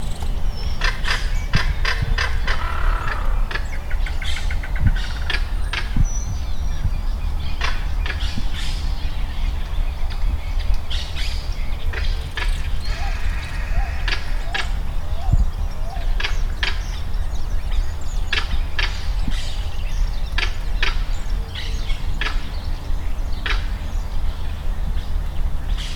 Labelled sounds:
Crested Caracara (Caracara plancus)
- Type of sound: call
- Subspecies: plancus
- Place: Soldini, Rosario, Santa Fe, Argentina
- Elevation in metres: 40
- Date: 2022-07-23 09:45